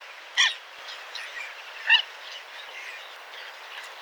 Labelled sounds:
White-winged Tern (Chlidonias leucopterus)
- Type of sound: flight call
- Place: Gorgova, Comuna Maliuc, Județul Tulcea, Romania
- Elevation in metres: 0
- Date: 2014-06-26 11:00